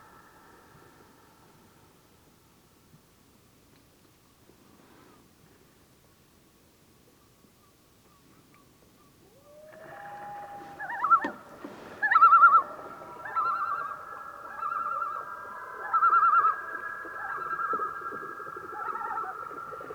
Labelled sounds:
Common Loon (Gavia immer)